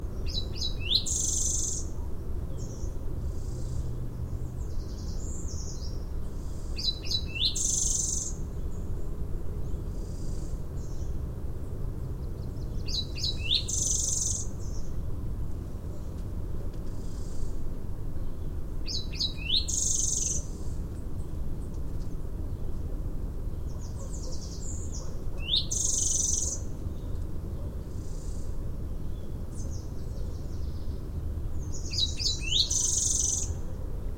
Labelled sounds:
Spotted Towhee (Pipilo maculatus)
- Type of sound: song
- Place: Mex DF entrance Desierto de los Leones, Mexico
- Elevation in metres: 2900
- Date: 2014-02-23 07:30